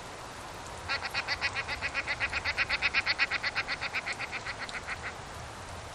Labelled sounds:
Common Shelduck (Tadorna tadorna)
- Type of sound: flight call, nocturnal flight call
- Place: Arrondissement de Vannes (near Sérent), Morbihan, Brittany, France
- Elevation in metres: 60
- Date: 2024-03-17 23:30